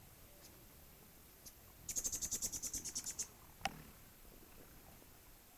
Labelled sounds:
Honduran Emerald (Amazilia luciae)
- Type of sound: call
- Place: Agua Caliente, San Juan, Olancho, Honduras
- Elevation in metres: 246
- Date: 2010-09-04